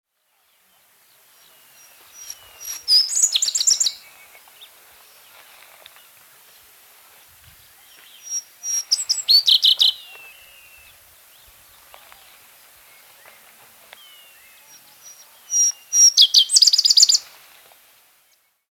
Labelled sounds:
Indian Blue Robin (Larvivora brunnea)
- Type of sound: song
- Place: Trashigang, Bhutan
- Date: 2000-04-25